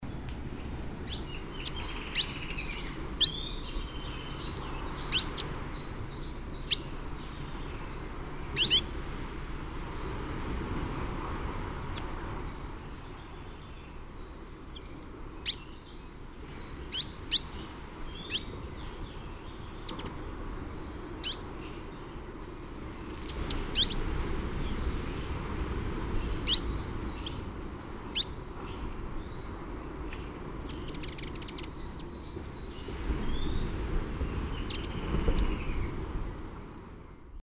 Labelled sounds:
Green-headed Tanager (Tangara seledon)
- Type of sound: call
- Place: Ubatuba, SP. Praia Vermelha do Sul, Brazil
- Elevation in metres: 5
- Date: 2001-09-26 07:26
- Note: Two birds at feeder in the garden of a house beside the sea